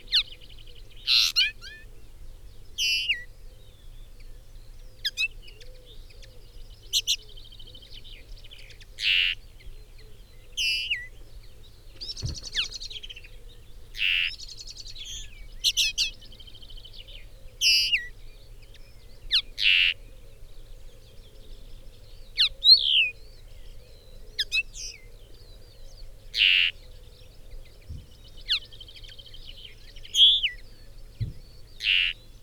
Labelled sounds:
Common Linnet (Linaria cannabina)
- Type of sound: song